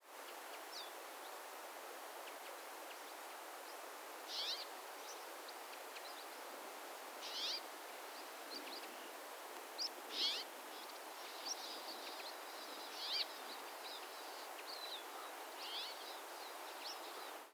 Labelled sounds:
Brambling (Fringilla montifringilla)
- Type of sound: flight call
- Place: Gäfner Höhe, Laterns, Vorarlberg, Austria
- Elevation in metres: 1800
- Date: 2021-10-20 07:50